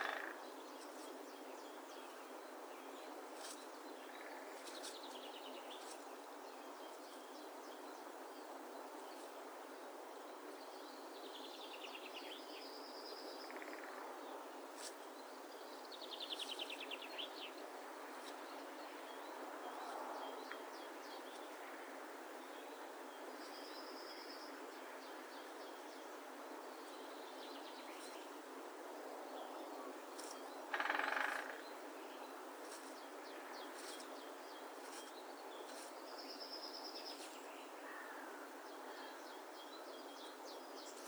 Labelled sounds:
Lesser Spotted Woodpecker (Dryobates minor)
- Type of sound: drumming